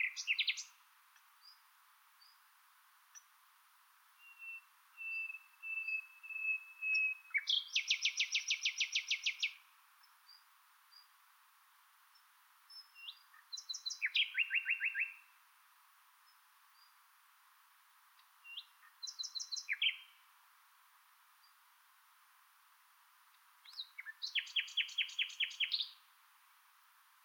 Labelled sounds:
Common Nightingale (Luscinia megarhynchos)
- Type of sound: song